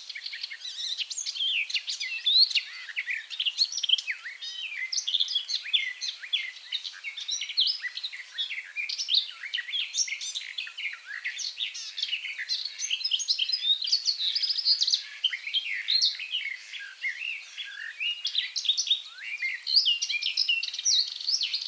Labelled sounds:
Garden Warbler (Sylvia borin)
- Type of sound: song